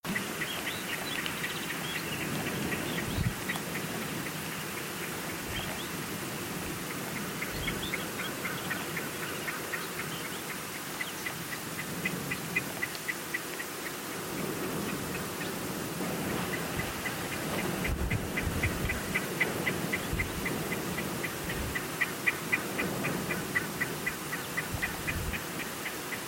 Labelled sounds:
African Snipe (Gallinago nigripennis)
- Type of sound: call
- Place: Barkly East, Drakensberg District, Eastern Cape, South Africa
- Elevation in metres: 2600
- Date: 2016-03-20 09:30
- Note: Bird seen running into long grass from a water pan in a mountainous area and calling from there